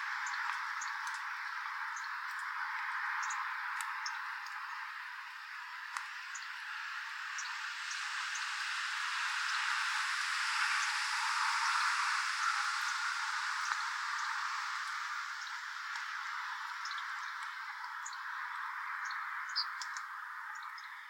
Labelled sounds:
Yellowhammer (Emberiza citrinella)